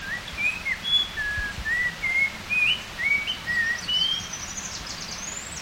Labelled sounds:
Yellow-backed Oriole (Icterus chrysater)
- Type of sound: song
- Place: Soata, Cerca de la Quebrada Municipal, Santander, Colombia
- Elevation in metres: 1800
- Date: 2005-10-01 9:15